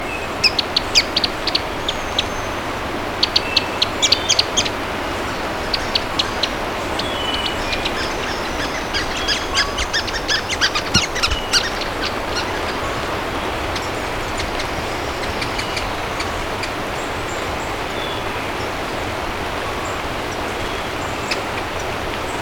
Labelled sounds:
White-throated Tyrannulet (Mecocerculus leucophrys)
- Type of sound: asl) ? call
- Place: Bolivia Siberia (c., Bolivia
- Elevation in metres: 2500
- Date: 2003-02-21 07:02